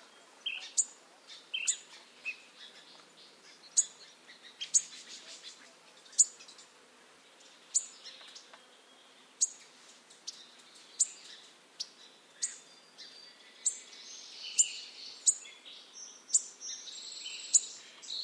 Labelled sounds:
Lucy's Warbler (Leiothlypis luciae)